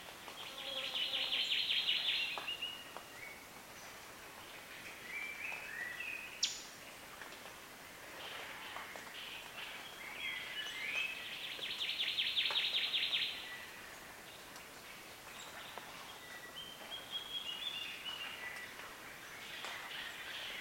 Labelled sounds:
Evergreen Forest Warbler (Bradypterus lopezi)
- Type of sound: song
- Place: Dibililo camp, Mafwemiro forest, Mpwapwa, Dodoma Region, Tanzania
- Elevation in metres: 1972
- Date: 2019-06-24 06:49